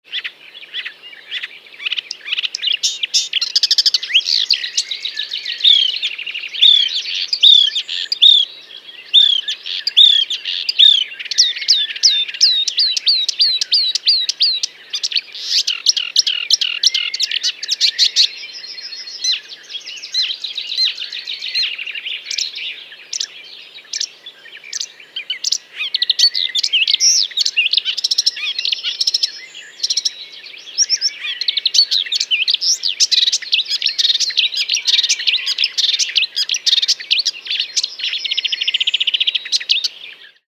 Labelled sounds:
Marsh Warbler (Acrocephalus palustris)
- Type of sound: song
- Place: Snatralöt, Tierp Municipality, Uppsala län, Sweden
- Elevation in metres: 0
- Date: 2020-06-04 02:49